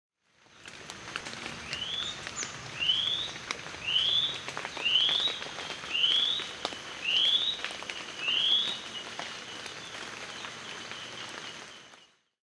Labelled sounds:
Spectacled Monarch (Symposiachrus trivirgatus)
- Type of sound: song
- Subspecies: melanorrhous
- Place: Butchers Creek, Tablelands Regional, Queensland, Australia
- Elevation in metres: 650
- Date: 2020-01-16 17:30